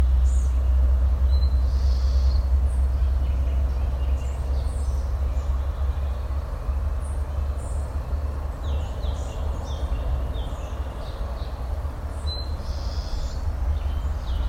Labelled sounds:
Ochre-rumped Antbird (Drymophila ochropyga)
- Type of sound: song
- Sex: male
- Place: Blumenau, Blumenau, Santa Catarina, Brazil
- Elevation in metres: 220
- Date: 2021-10-22 07:30